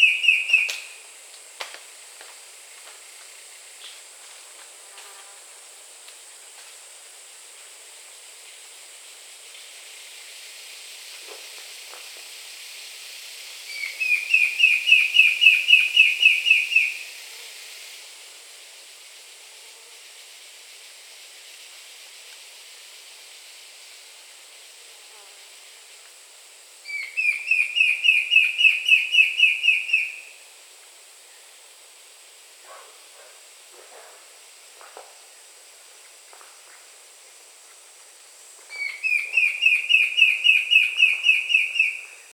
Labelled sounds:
Sooty Antbird (Percnostola fortis)
- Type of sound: song